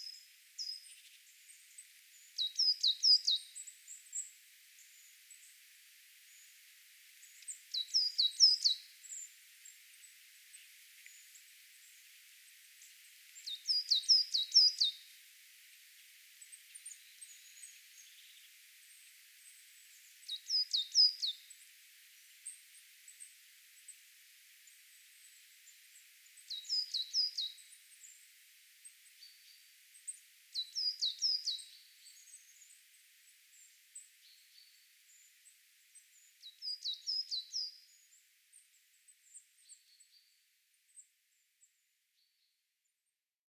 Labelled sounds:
Coal Tit (Periparus ater)
- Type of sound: song